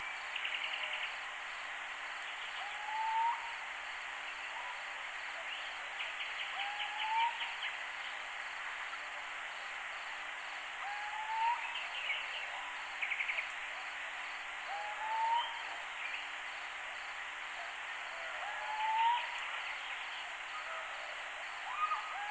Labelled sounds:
Little Owl (Athene noctua)
- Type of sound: alarm call, call, excitement call
- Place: Hotel El Horcajo (near Montecorto), Málaga, Andalusia, Spain
- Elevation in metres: 440
- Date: 2023-04-21 21:00